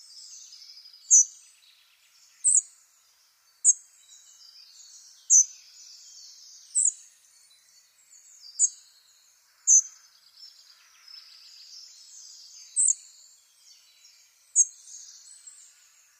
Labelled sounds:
Spotted Flycatcher (Muscicapa striata)
- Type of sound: song